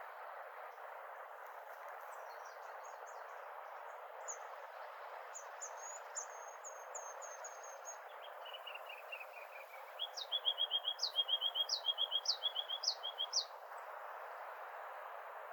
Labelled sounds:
Ruby-crowned Kinglet (Corthylio calendula)
- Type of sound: song
- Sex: male
- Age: adult
- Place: upper Cerro Grande Trail, Sandoval County, New Mexico, United States
- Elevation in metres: 2900
- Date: 2020-05-07 11:00
- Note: Recorded using Samsung Galaxy S8+ cell phone, imported into Audacity, high-pass filter, amp'd